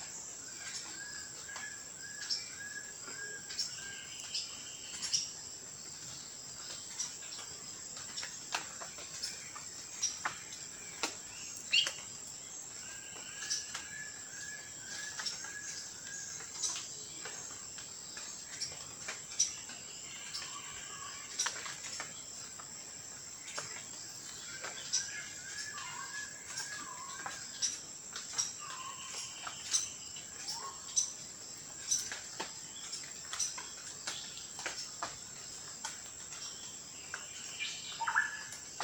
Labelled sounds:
Black-bellied Wren (Pheugopedius fasciatoventris)
- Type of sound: song